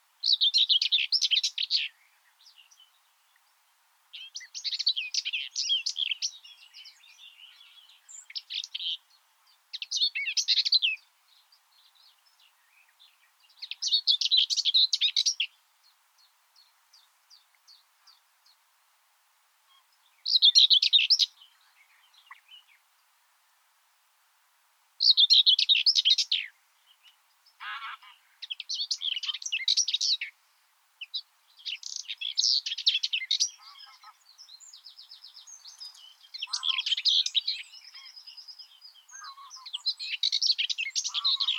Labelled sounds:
Common Whitethroat (Curruca communis)
- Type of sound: song